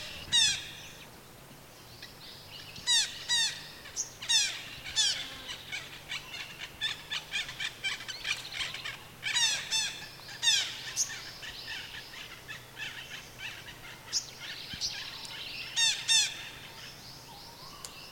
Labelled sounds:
Red-breasted Parakeet (Psittacula alexandri)
- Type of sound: call
- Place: Sabsadao Station, Thablan National Park, Thailand
- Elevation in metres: 280
- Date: 2014-03-11 07:45
- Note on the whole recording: A few birds up in trees along dirt road north of the ranger station